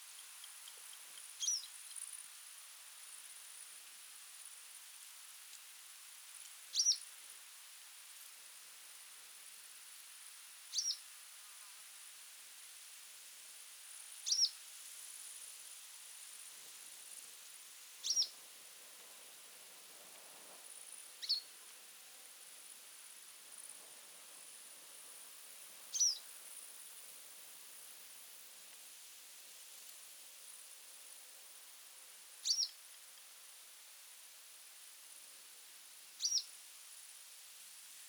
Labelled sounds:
Western Yellow Wagtail (Motacilla flava)
- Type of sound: call
- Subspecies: flava
- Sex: male
- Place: Sognolles-en-Montois, Seine-et-Marne, Île-de-France, France
- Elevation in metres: 140
- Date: 2019-07-20 19:00
- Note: Bird calling from a plant stalk in a harvested field. Background sounds: wind (bursts up to 20km/h) Distance: >10m Equipment: Tascam DR-100mkIII + Sennheiser ME66/K6 + Rycote Super Softie Edits: -12dB high-pass filter at 2700Hz